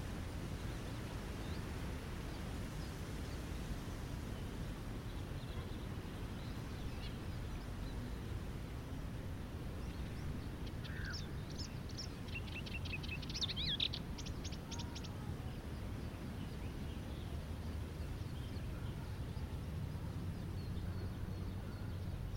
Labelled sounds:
Melodious Warbler (Hippolais polyglotta)
- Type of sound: song